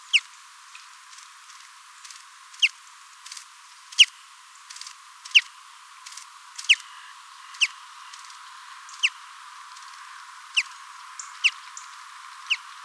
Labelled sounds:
Common Chaffinch (Fringilla coelebs)
- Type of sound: flight call
- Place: Forêt de Sénart (near Draveil), Essonne, Île-de-France, France
- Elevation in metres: 90
- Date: 2011-10-11 09:23